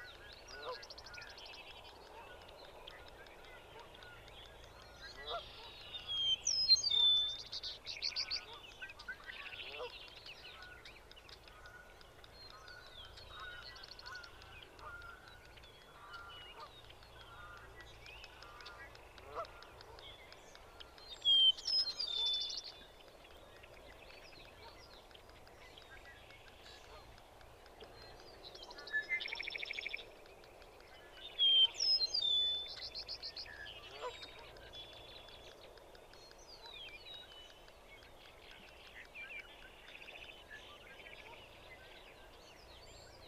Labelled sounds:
Yellow Rail (Coturnicops noveboracensis)
- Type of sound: song